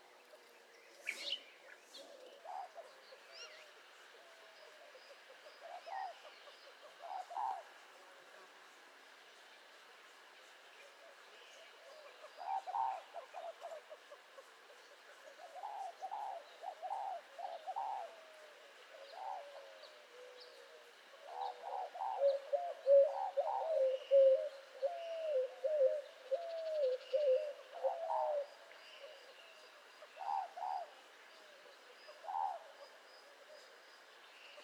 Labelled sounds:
Inca Dove (Columbina inca)